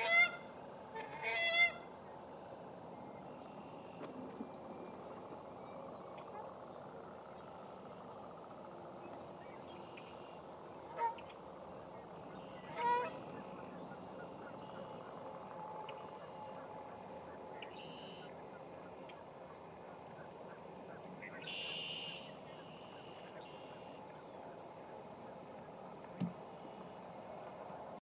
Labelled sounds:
Canada Goose (Branta canadensis)
- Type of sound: alarm call